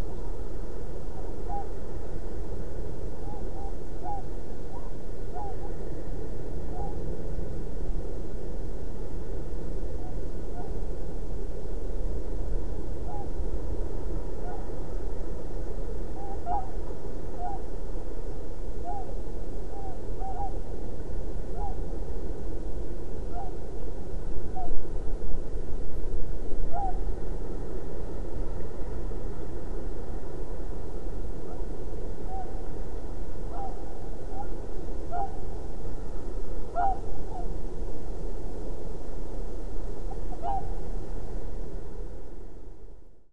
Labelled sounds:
Whooper Swan (Cygnus cygnus)
- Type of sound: nocturnal flight call